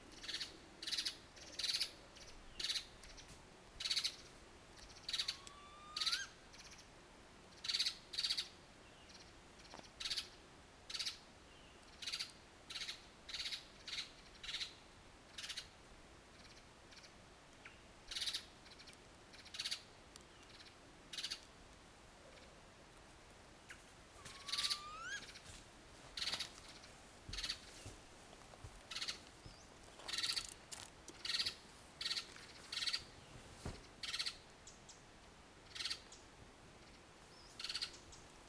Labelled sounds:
Varied Thrush (Ixoreus naevius)
- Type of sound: scold
- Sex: female, male
- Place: Klamath, Del Norte County, California, United States
- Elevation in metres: 440
- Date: 2016-05-06 18:08